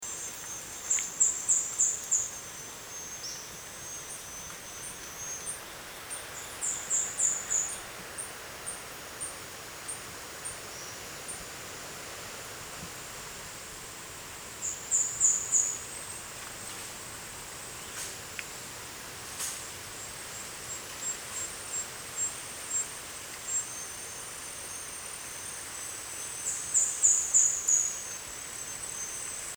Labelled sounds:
Slender-billed Xenops (Xenops tenuirostris)
- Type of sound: song
- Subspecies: acutirostris
- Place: Yasuní Research Station, Parque Nacional Yasuní, Orellana, Ecuador
- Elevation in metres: 250
- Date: 2010-08-17 11:30
- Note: poor recording, included for geographical diversity in this species' representation on XC